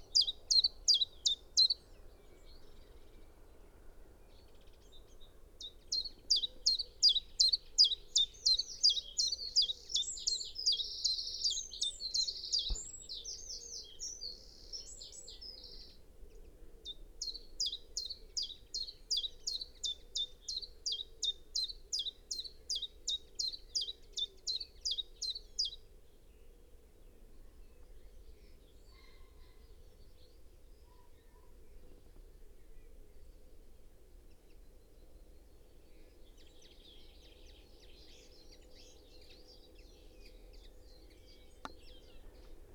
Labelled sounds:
Common Chiffchaff (Phylloscopus collybita)
- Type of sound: song